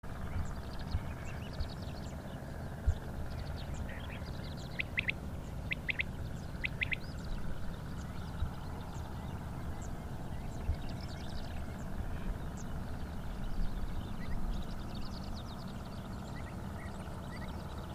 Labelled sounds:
Common Quail (Coturnix coturnix)
- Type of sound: song
- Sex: male
- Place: adriano, dos hermanas, sevilla, andalucía, Spain
- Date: 2014-05-06
- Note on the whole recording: A litle villaje with plantations mixed with natural vegetation, and a river near it. un pequeño pueblo rodeado de un mosaico de cultivos y vegetación natural con un pequeño río cerca